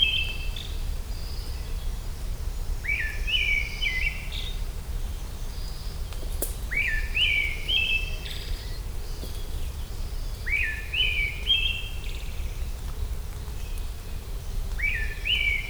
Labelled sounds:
Pale Thrush (Turdus pallidus)
- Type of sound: song